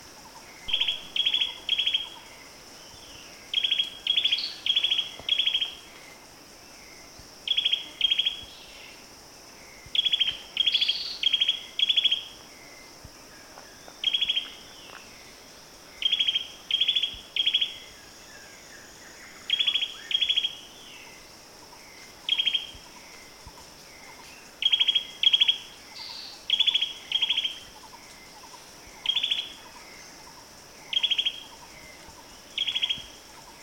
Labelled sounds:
Dark-necked Tailorbird (Orthotomus atrogularis)
- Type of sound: song
- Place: Tambon Udom Sap, Amphoe Wang Nam Khiao, Chang Wat Nakhon Ratchasima, Thailand
- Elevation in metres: 400
- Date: 2014-03-12 08:00